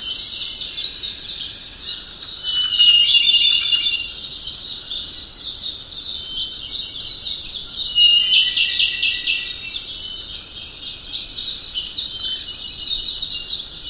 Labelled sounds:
Ryukyu Robin (Larvivora komadori)